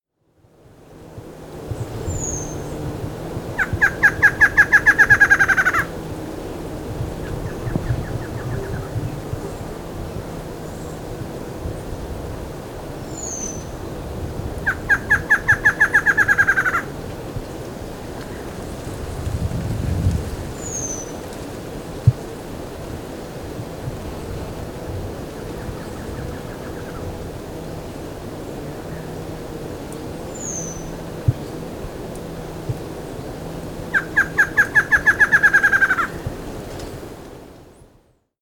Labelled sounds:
Bar-crested Antshrike (Thamnophilus multistriatus)
- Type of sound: song
- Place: Santuario de Flora y Fauna Otún-Quimbaya, Pereira, Risaralda, Colombia
- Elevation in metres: 1700
- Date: 2017-11-22 09:57
- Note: Unfiltered